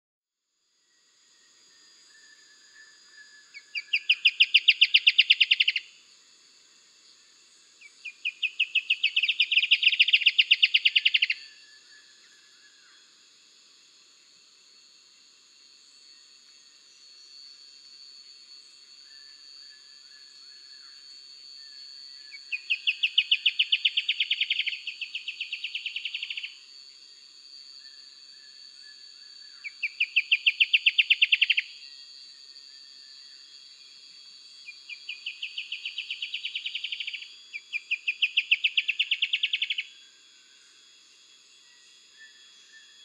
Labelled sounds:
Pygmy Antwren (Myrmotherula brachyura)
- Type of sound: song
- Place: Brownsberg, Brokopondo, Suriname
- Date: 2014-03-17 11:00